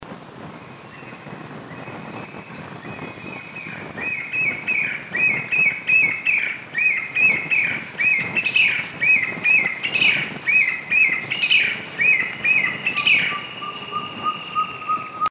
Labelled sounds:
Black Nunbird (Monasa atra)
- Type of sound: song
- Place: road to the Rio Cuyuni east of Tumeremo, Bolivar, Venezuela
- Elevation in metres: 160
- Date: 2006-12-30 07:30
- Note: ID thanks to Peter Boesman in the XC forum. White-chested Emerald sings at 0:01.5